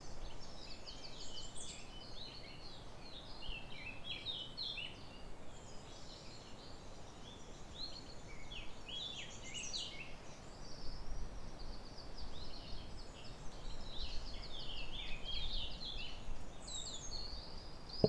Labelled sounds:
Eurasian Blackcap (Sylvia atricapilla)
- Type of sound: song
- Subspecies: gularis
- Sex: male
- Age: adult
- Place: Barreiro da Faneca, Vila do Porto, Azores, Portugal
- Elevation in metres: 220
- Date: 2023-04-30 14:05